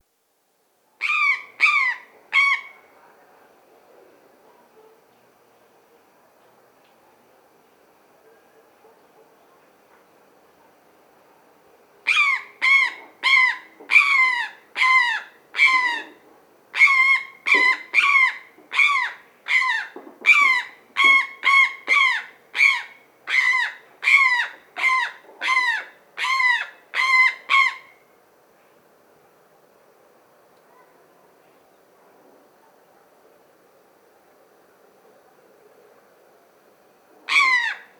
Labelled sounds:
Brown Jay (Psilorhinus morio)
- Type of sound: call
- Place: Xalapa Enríquez, Xalapa, Veracruz, Mexico
- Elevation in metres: 1400
- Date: 2015-09-01 09:30